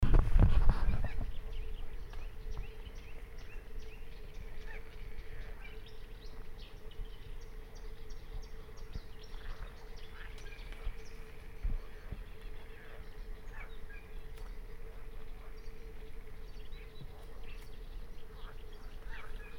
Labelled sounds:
Little Crake (Zapornia parva)
- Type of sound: song
- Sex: male
- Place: Gmina Łukta (near Chudy Dwór), ostródzki, warmińsko-mazurskie, Poland
- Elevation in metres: 80
- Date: 2019-05-31 23:30
- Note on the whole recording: 2 birds in one habitat